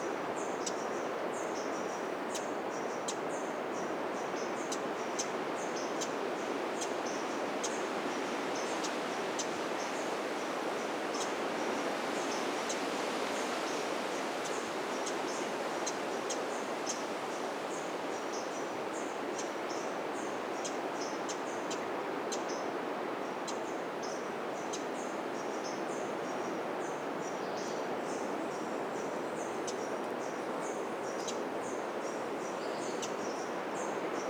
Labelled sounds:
Wilson's Warbler (Cardellina pusilla)
- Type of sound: call
- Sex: male
- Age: adult
- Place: Reserva Curi-Cancha, Monteverde, Puntarenas, Costa Rica
- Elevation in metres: 1500
- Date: 2024-02-13 07:00